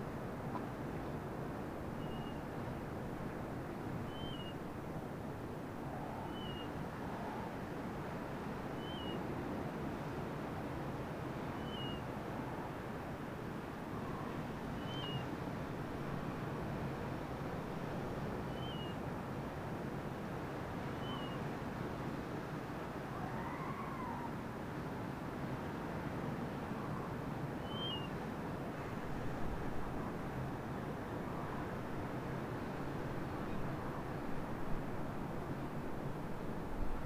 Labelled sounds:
Black-bellied Storm Petrel (Fregetta tropica)
- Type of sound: song